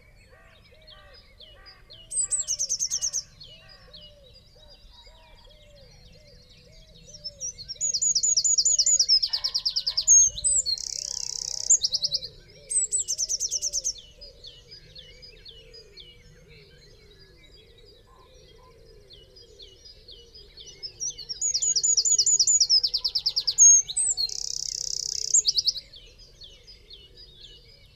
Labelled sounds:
Eurasian Wren (Troglodytes troglodytes)
- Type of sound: song